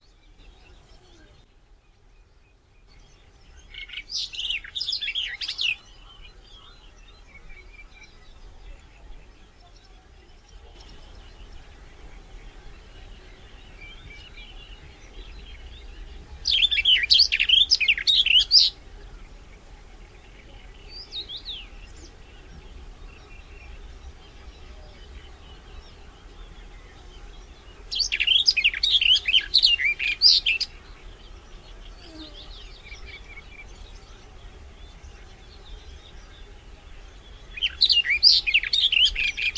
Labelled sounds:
Barred Warbler (Curruca nisoria)
- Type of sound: song
- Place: Krynica Morska, nowodworski, pomorskie, Poland
- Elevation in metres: 0
- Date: 2016-05-25 06:30